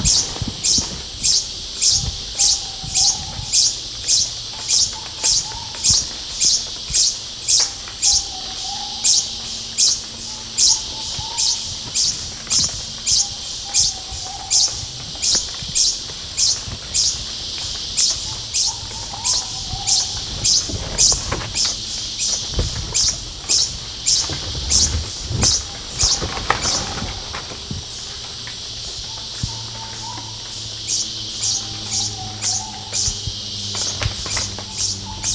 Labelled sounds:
Long-billed Hermit (Phaethornis longirostris)
- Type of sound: song